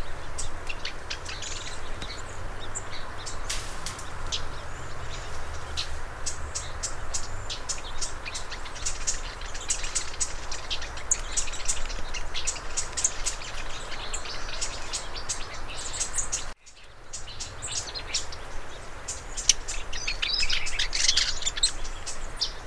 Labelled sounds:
Marsh Wren (Cistothorus palustris)